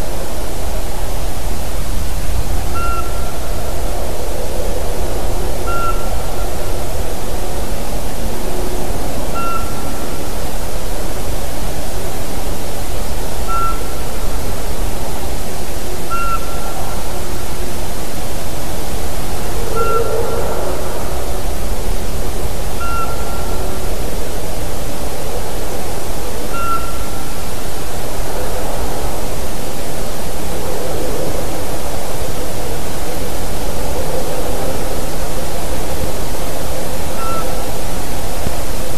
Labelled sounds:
Eurasian Pygmy Owl (Glaucidium passerinum)